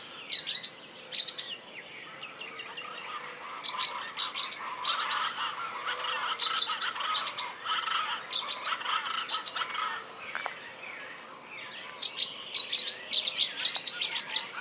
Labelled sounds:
Green-rumped Parrotlet (Forpus passerinus)
- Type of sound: call